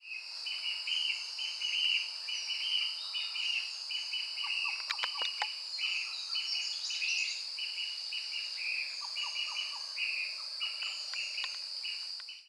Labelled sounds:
White-breasted Mesite (Mesitornis variegatus)
- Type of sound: call
- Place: Mahajanga Province; Ankarafantsika National Park, Madagascar
- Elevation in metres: 180
- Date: 2012-12-31 09:30